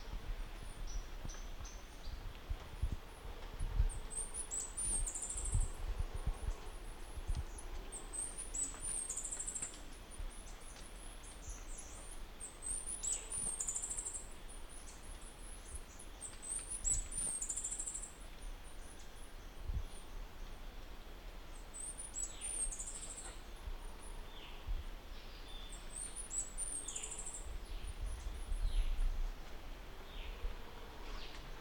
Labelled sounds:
Chestnut-capped Brushfinch (Arremon brunneinucha)